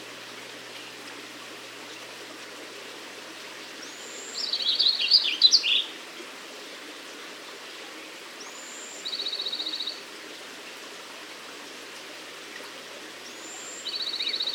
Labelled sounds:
Warbling Vireo (Vireo gilvus)
- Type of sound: song